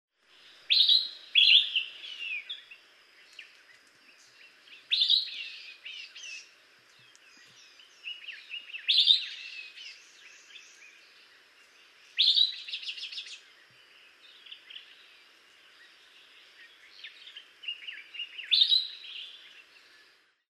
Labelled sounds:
Sombre Greenbul (Andropadus importunus)
- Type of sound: call
- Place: Kurisa Moya, Tzaneen, Limpopo, South Africa
- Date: 2013-02-06 06:00